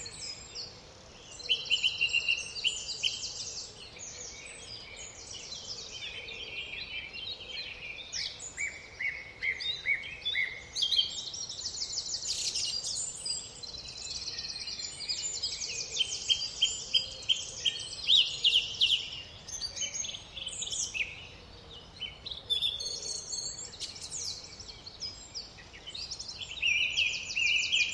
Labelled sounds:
Song Thrush (Turdus philomelos)
- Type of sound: song